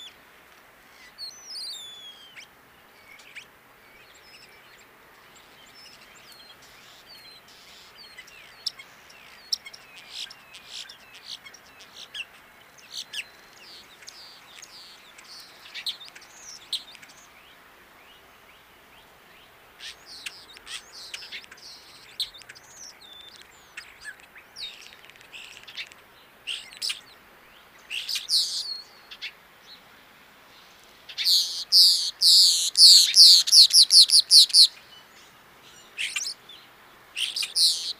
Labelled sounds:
Common Starling (Sturnus vulgaris)